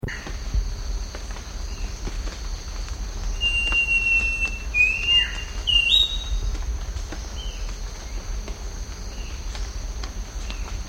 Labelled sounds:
Brown-winged Schiffornis (Schiffornis turdina)
- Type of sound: call, song
- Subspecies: amazonum
- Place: Tiputini Biodiversity Station, Napo, Ecuador
- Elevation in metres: 240
- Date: 1999-08-11 09:30